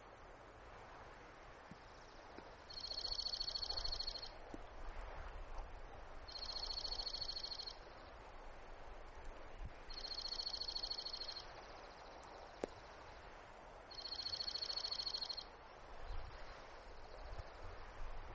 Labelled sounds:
Dark-eyed Junco (Junco hyemalis)
- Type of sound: song